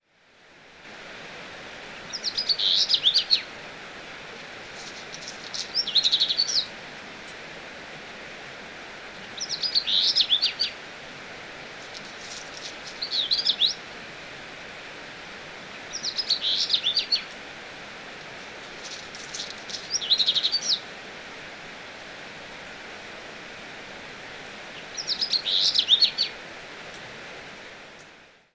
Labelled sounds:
Black Redstart (Phoenicurus ochruros)
- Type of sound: song
- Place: Oukaimeden, High Atlas, Morocco
- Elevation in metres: 2600
- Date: 2014-03-03 07:05
- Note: song of a male Black Redstart of the subspecies aterrimus; slight reduction of water noise